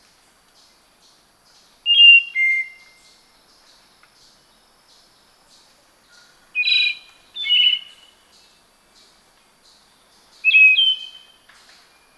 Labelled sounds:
Speckled Nightingale-Thrush (Catharus maculatus)
- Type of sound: song